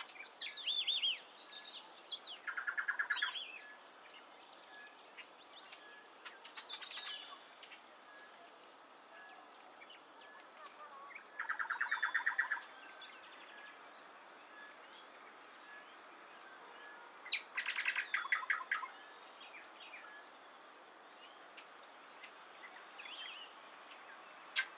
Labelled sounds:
Lesser Swamp Warbler (Acrocephalus gracilirostris)
- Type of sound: song